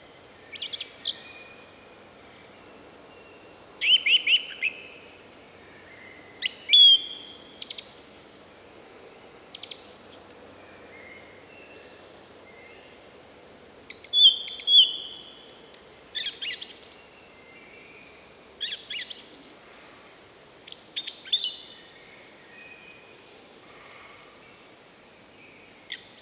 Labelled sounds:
Song Thrush (Turdus philomelos)
- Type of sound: song